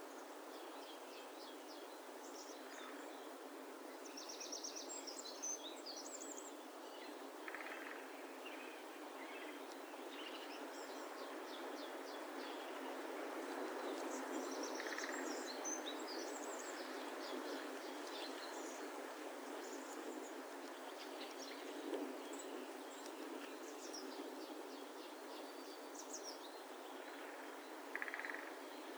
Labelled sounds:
Lesser Spotted Woodpecker (Dryobates minor)
- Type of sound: drumming